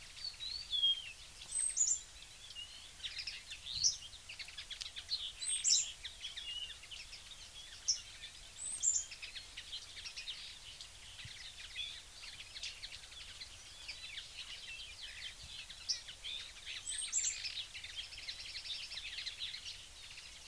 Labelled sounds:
Corn Bunting (Emberiza calandra)
- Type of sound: call